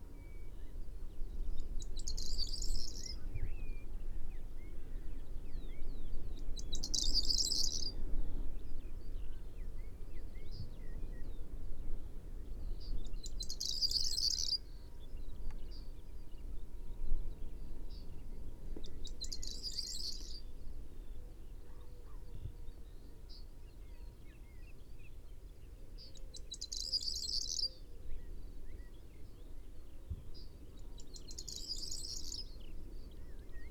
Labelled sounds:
Corn Bunting (Emberiza calandra)
- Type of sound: song